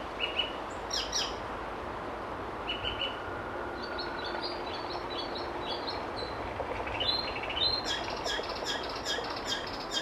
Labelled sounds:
Icterine Warbler (Hippolais icterina)
- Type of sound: song